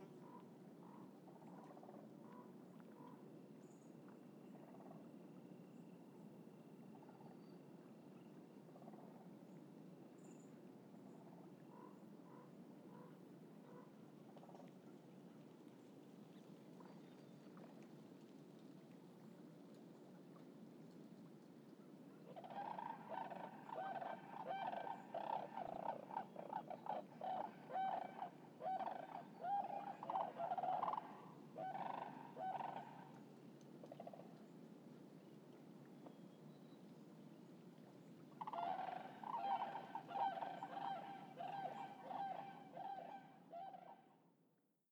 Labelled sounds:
Sandhill Crane (Antigone canadensis)
- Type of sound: call